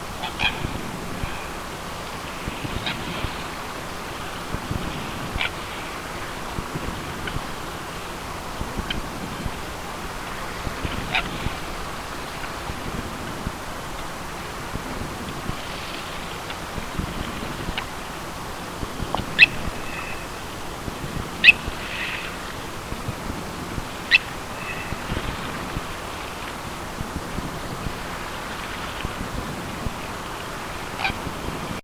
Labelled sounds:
Eurasian Coot (Fulica atra)
- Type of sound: call